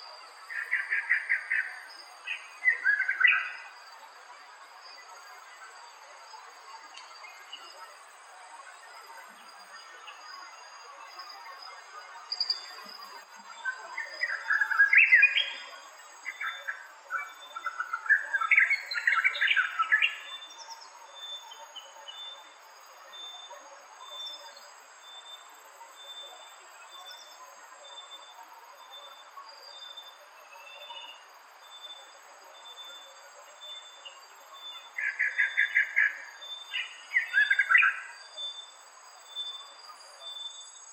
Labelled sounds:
Little Greenbul (Eurillas virens)
- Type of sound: song